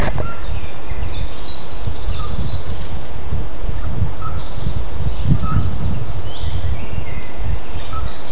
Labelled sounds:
Eurasian Jay (Garrulus glandarius)
- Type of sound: call
- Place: Løsning, Hedensted, Central Denmark Region, Denmark
- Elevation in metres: 60
- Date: 2014-04-13 11:00
- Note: The recording have been enhanced a little in order to hear the specifik call